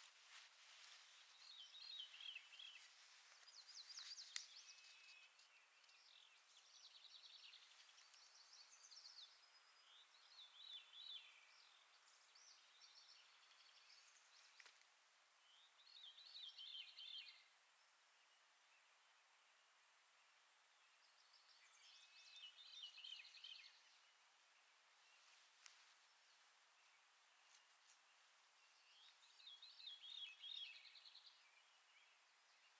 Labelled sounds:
Veery (Catharus fuscescens)